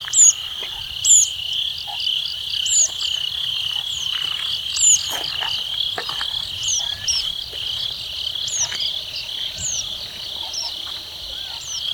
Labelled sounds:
Red-throated Pipit (Anthus cervinus)
- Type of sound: flight call
- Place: Happy Island, Hebei, China
- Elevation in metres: 2
- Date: 2010-09-26
- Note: Confused in the field with Olive-backed Pipit, but this is an overhead migrating Red-throated Pipit. Thank you Ralph Martin for correcting this